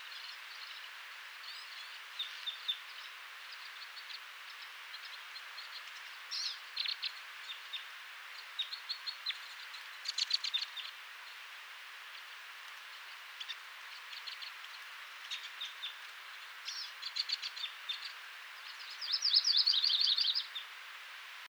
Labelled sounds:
Two-barred Crossbill (Loxia leucoptera)